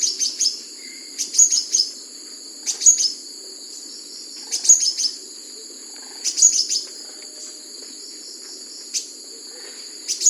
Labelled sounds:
Crimson Sunbird (Aethopyga siparaja)
- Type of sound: song